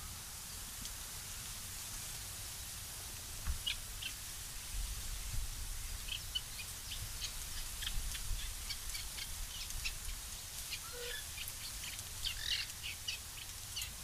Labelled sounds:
African Reed Warbler (Acrocephalus baeticatus)